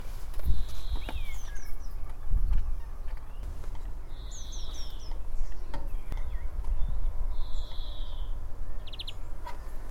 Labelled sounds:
European Greenfinch (Chloris chloris)
- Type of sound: call, flight call
- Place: Beddington Farm, London, United Kingdom
- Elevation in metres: 30
- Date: 2020-06-10 11:05